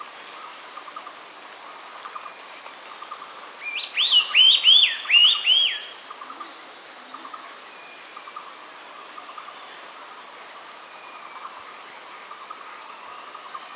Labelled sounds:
Vietnamese Cutia (Cutia legalleni)
- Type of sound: song
- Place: Phường 4 (near Thành phố Đà Lạt), Thành phố Đà Lạt, Lâm Đồng, Vietnam
- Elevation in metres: 1400
- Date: 2018-03-27 15:30